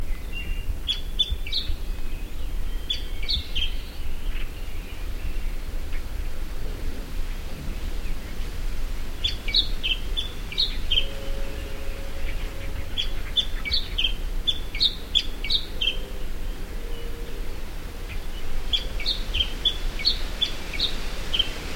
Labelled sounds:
Black Bulbul (Hypsipetes leucocephalus)
- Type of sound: song
- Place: Hunan province, Bai Yun Zhen, China
- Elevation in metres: 150
- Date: 2010-06-22